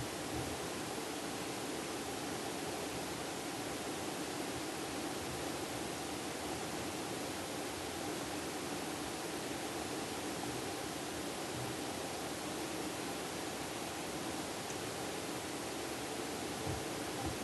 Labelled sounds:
Black Woodpecker (Dryocopus martius)
- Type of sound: drumming